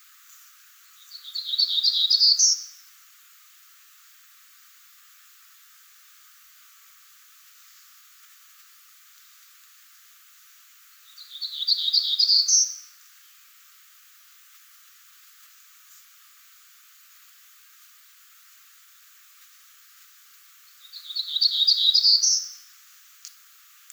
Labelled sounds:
Black-throated Grey Warbler (Setophaga nigrescens)
- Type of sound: song
- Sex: male
- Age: adult
- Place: Myrtle Point, Coos County, Oregon, United States
- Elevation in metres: 110
- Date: 2021-05-10 11:40